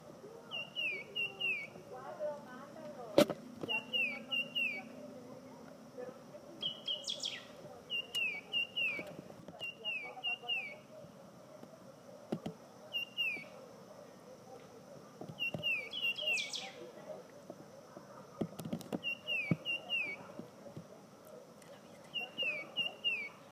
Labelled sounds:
Black-crested Titmouse (Baeolophus atricristatus)
- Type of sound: song
- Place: Xalapa Enríquez, Xalapa, Veracruz, Mexico
- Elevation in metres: 1400
- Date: 2016-05-01 08:30
- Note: A cut from longer recording. A gray bird flying over the canopy, from tree to tree